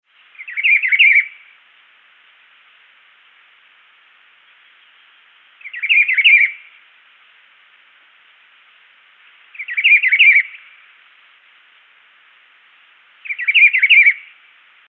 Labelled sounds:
Rufous-browed Peppershrike (Cyclarhis gujanensis)
- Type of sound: song
- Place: Vuelta Obligado, San Pedro, Buenos Aires, Argentina
- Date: 2004-08-20